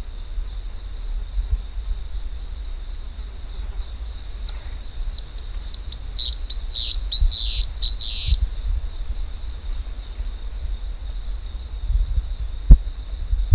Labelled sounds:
Scaled Antbird (Drymophila squamata)